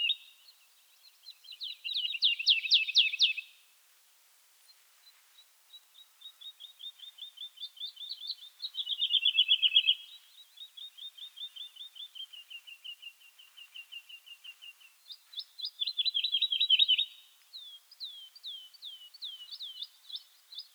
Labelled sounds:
Woodlark (Lullula arborea)
- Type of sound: song